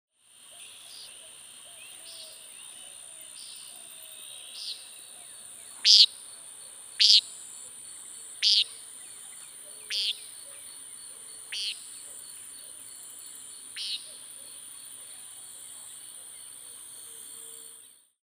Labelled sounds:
Common Nighthawk (Chordeiles minor)
- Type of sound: flight call
- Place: Bentsen-Rio Grande SP, Texas, United States
- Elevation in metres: 40
- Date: 2015-05-12 20:09
- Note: flew high overhead